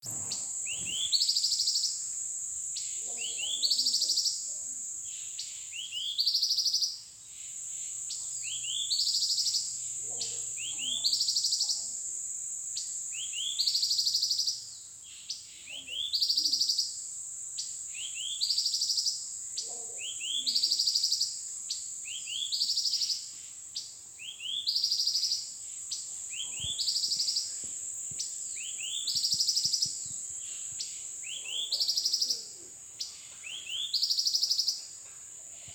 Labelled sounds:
Yellow-breasted Boatbill (Machaerirhynchus flaviventer)
- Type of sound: song
- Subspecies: secundus
- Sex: male
- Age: adult
- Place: Black Mountain Road, Kuranda, Australia
- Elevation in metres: 340
- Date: 2019-12-28 12:12